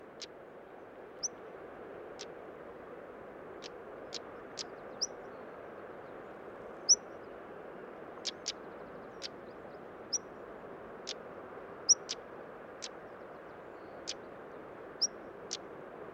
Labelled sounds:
European Stonechat (Saxicola rubicola)
- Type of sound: call
- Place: Derrynafinnia, County Cork, Ireland
- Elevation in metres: 0
- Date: 2022-04-15 09:30